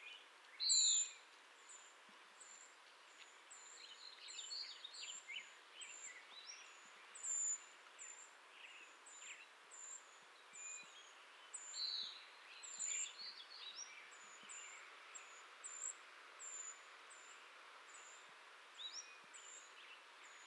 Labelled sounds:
Brown Creeper (Certhia americana)
- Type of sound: call